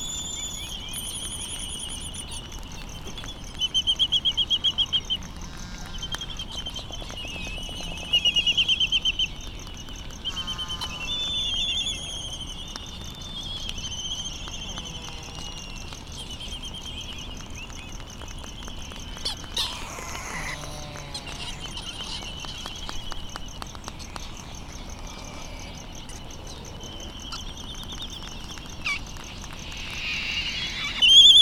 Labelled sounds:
Laysan Albatross (Phoebastria immutabilis)